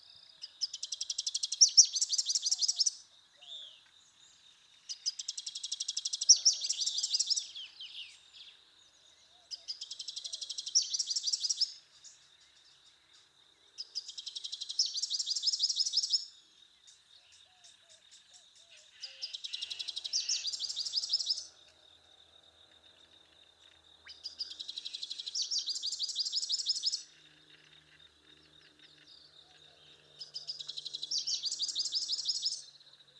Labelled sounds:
Rufous-capped Warbler (Basileuterus rufifrons)
- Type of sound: song
- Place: San Pablo Etla, Oaxaca, Mexico
- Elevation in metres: 1700
- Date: 2021-05-25 07:30